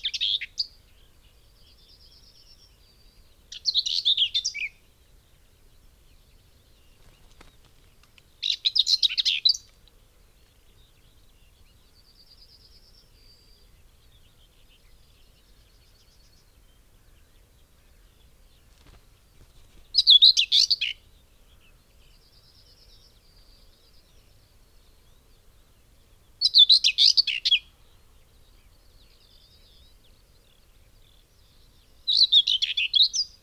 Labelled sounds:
Common Whitethroat (Curruca communis)